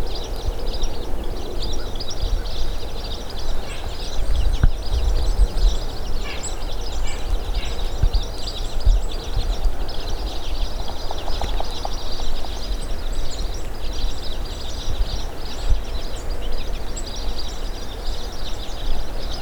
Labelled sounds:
American Tree Sparrow (Spizelloides arborea)